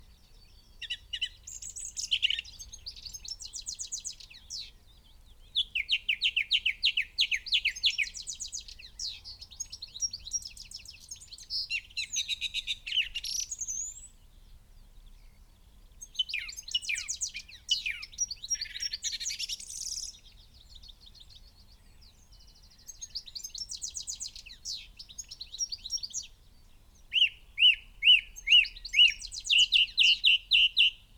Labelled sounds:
Song Thrush (Turdus philomelos)
- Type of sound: song
- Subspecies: clarkei
- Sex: male
- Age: adult
- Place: Ryedale District (near Helperthorpe), North Yorkshire, England, United Kingdom
- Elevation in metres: 90
- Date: 2021-05-17 06:33
- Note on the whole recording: Song thrush song ... dpa 4060s clipped to bag to Zoom H5 ... unattended extended unedited recording ... background noise ... bird moves to various song posts before returning